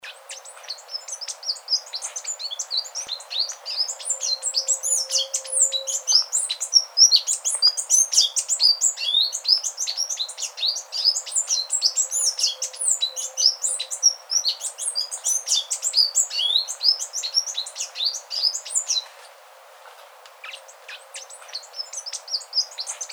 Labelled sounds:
Rufous-browed Hemispingus (Poospiza rufosuperciliaris)
- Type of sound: call, song
- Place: Carpish Tunnel, near Huanuco, Peru
- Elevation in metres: 2750
- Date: 2010-05-26 12:00